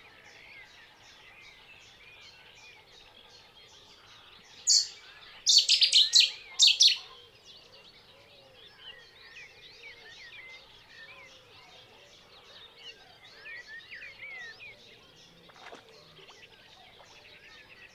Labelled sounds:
Cetti's Warbler (Cettia cetti)
- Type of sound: song